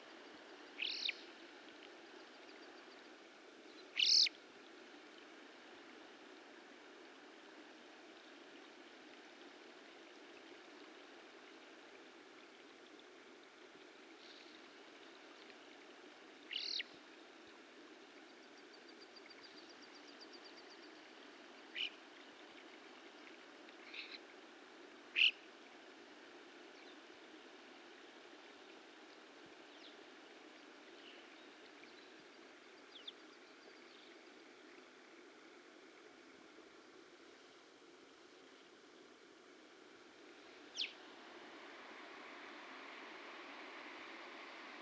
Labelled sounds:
Alpine Chough (Pyrrhocorax graculus)
- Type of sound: call, flight call, oure calls, rolled call
- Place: Le Reposoir, Haute-Savoie, Auvergne-Rhône-Alpes, France
- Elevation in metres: 2100
- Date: 2020-06-08 7:00